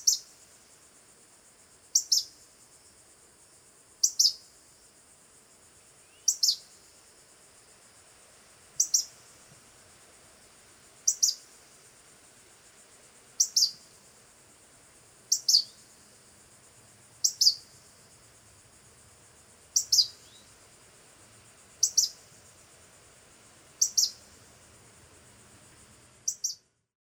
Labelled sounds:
Northern Cardinal (Cardinalis cardinalis)
- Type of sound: call